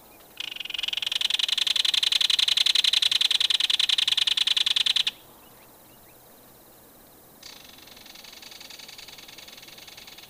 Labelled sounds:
Belted Kingfisher (Megaceryle alcyon)